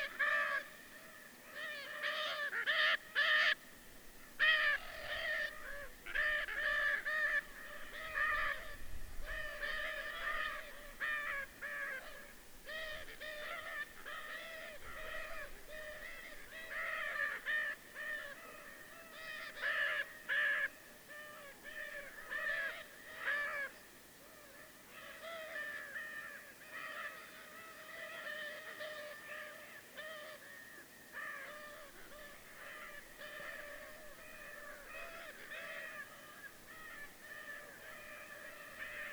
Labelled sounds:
Lear's Macaw (Anodorhynchus leari)
- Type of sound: call